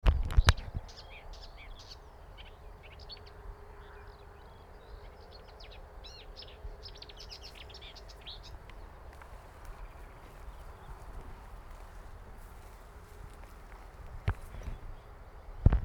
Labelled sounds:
Marsh Warbler (Acrocephalus palustris)
- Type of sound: song
- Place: Gmina Rydzyna (near Tarnowa Łąka), leszczyński, wielkopolskie, Poland
- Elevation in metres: 90
- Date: 2019-05-21 19:00